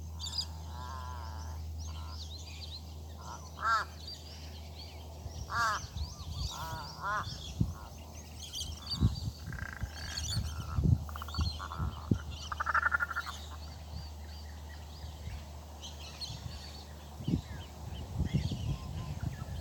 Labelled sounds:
Torresian Crow (Corvus orru)
- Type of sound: song, subsong
- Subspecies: cecilae
- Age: juvenile
- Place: Muirhead, City of Darwin, Northern Territory, Australia
- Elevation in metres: 20
- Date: 2024-02-02 17:43
- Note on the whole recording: subsong croaking and typically calls of solitary immature bird, towards the beginning of recording being harassed by uncharacteristically silent Little Friarbirds